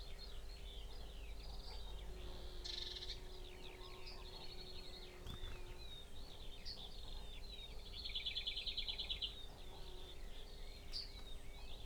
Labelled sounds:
Willow Warbler (Phylloscopus trochilus)